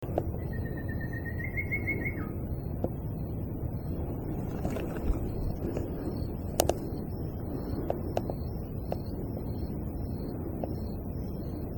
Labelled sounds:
Rusty-breasted Antpitta (Grallaricula ferrugineipectus)
- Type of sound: song
- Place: Guáquira, San Felipe, Yaracuy, Venezuela
- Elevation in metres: 1100
- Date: 2018-09-01 09:00
- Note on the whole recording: Vocalizó un individuo, le coloqué playback, respondió en conjunto con un segundo individuo (tercera vocalización). Bosque nublado, fila del cerro Zapatero, día soleado